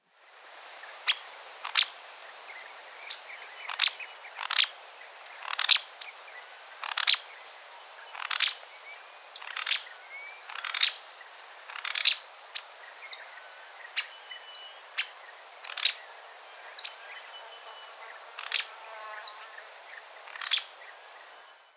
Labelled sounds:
Black-fronted Dotterel (Elseyornis melanops)
- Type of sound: call
- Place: Tibooburra, New South Wales, Australia
- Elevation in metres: 180
- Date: 2016-09-06 08:00